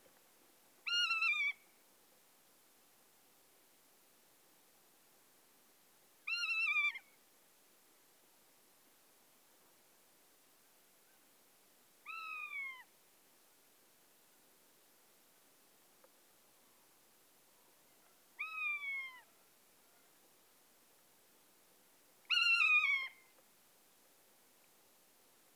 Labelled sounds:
Rough-legged Buzzard (Buteo lagopus)
- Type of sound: alarm call
- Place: Ice Cut, Dalton Highway, United States
- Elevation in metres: 360
- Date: 2023-05-06 08:00